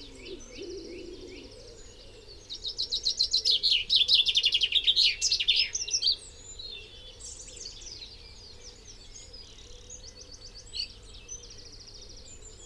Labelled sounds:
Common Chaffinch (Fringilla coelebs)
- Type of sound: song